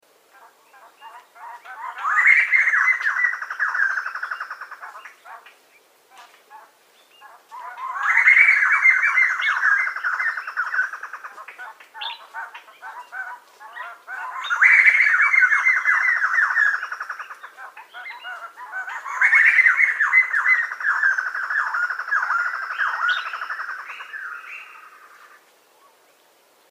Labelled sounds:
Grey Laughingthrush (Garrulax maesi)
- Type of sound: song
- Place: Tam Dao National Park, Vietnam
- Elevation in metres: 1100
- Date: 2010-03-22